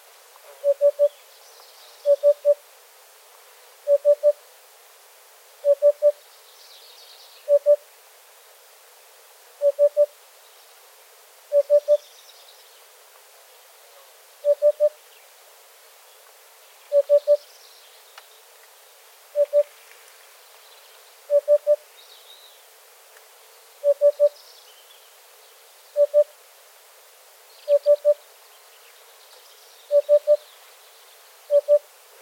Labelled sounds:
Eurasian Hoopoe (Upupa epops)
- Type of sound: song
- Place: Campo de Belchite (near Vinaceite), Teruel, Aragón, Spain
- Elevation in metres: 240
- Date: 2015-04-24 14:00